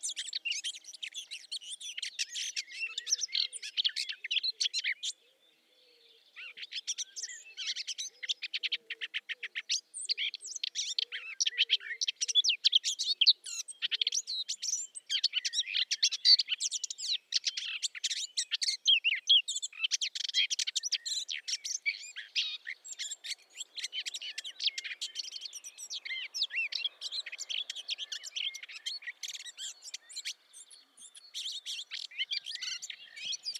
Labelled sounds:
Eurasian Blackcap (Sylvia atricapilla)